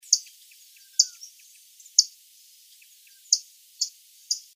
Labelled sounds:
Piura Chat-Tyrant (Ochthoeca piurae)
- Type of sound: call
- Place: Porculla Pass, Peru
- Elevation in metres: 1800
- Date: 2011-01-07